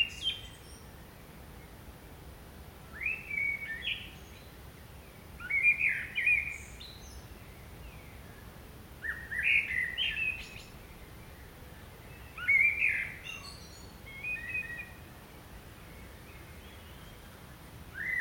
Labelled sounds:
Common Blackbird (Turdus merula)
- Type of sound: song